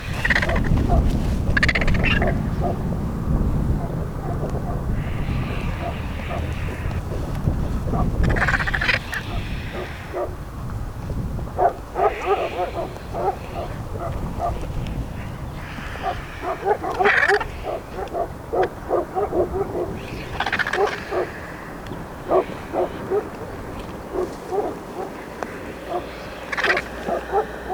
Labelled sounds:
Himalayan Vulture (Gyps himalayensis)
- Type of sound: call
- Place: Yushu, Qinghai, China
- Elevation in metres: 4500
- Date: 2013-06-09 14:00
- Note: Approximate location. 45 vultures gathered at a dog carcass ca 30 m from road between Yushu and Nangqian. Also live dogs present